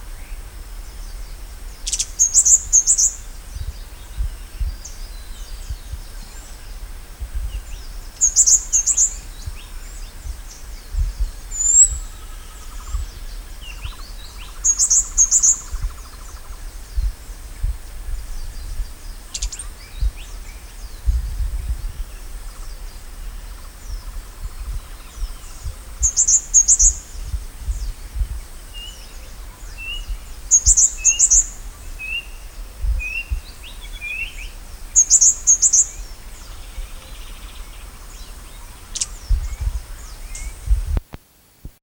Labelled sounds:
Blood-breasted Flowerpecker (Dicaeum sanguinolentum)